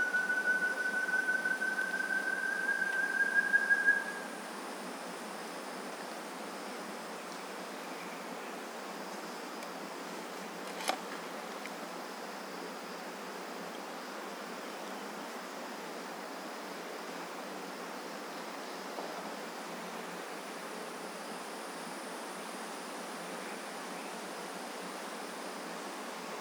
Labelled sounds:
Cryptic Antthrush (Chamaeza meruloides)
- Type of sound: song